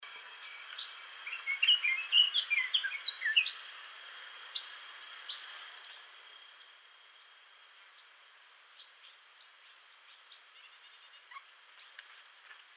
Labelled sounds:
Scott's Oriole (Icterus parisorum)
- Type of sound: subsong
- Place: Portal, Arizona, United States
- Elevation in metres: 1400
- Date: 2014-10-07 16:29
- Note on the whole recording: hatch-year male, probably a few months fledged, singing subsong; assumed to be same bird as recorded a couple of days ago